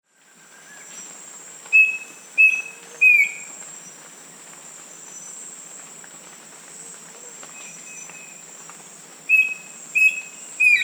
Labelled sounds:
Chestnut-backed Antbird (Poliocrania exsul)
- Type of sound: flight call, song
- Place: El Valle-Utría National Park Trail, Colombia
- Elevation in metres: 30
- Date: 2017-01-29 06:37
- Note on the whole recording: One individual singing at low level and flying away. Habitat: secondary forest